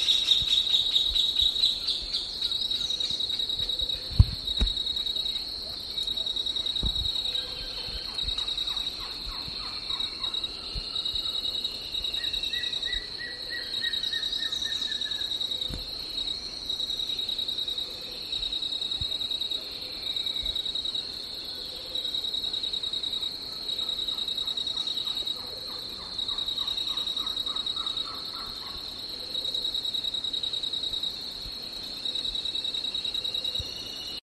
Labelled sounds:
Plain-winged Woodcreeper (Dendrocincla turdina)